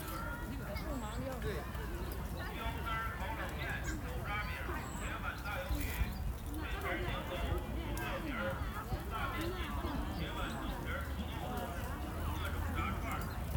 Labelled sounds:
Eurasian Treecreeper (Certhia familiaris)
- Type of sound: call
- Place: Liaohe Park, Siping, Jilin, China
- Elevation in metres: 110
- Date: 2023-10-28 10:00